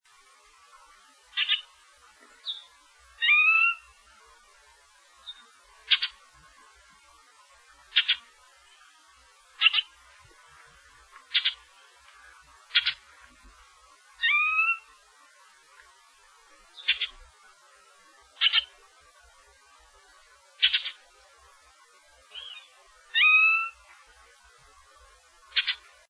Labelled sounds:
Variable Oriole (Icterus pyrrhopterus)
- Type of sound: call
- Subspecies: pyrrhopterus
- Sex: female, male
- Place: Jujuy: PN Calilegua: Aguas Negras, Argentina
- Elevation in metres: 650
- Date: 2004-09-22 11:00
- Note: Calls of a pair nesting in an exotic palm tree